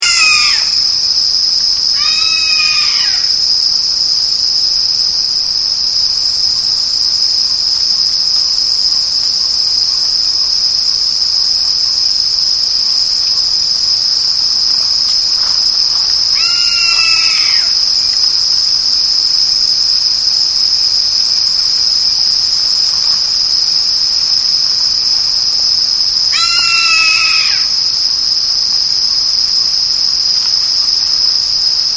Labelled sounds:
Black Caracara (Daptrius ater)
- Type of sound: song
- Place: Sachavacayoc Lodge, Tambopata, Peru
- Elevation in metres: 270
- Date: 2003-09-24 8:35